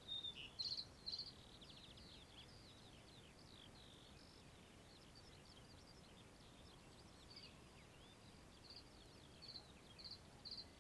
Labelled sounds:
Bluethroat (Luscinia svecica)
- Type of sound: song